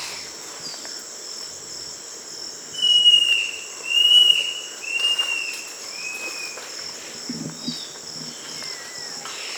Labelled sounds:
Pale-faced Bare-eye (Phlegopsis borbae)
- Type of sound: song
- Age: adult
- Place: Parque Nacional da Amazonia, Itaituba, State of Pará, Brazil
- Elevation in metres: 100
- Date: 2023-06-16 10:30